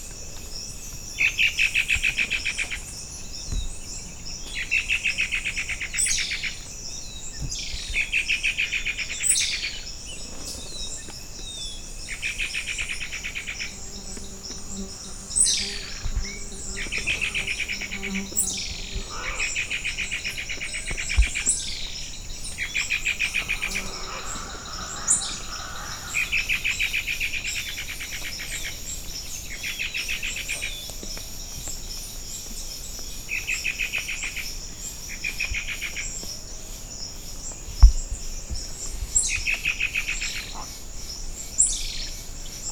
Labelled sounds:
Black Antbird (Cercomacroides serva)
- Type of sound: song
- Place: Peru
- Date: 2008-12-11